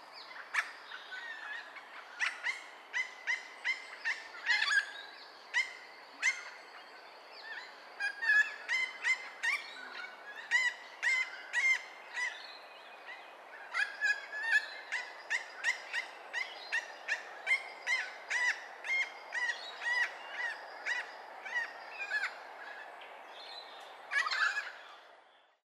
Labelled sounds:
Noisy Friarbird (Philemon corniculatus)
- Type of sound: call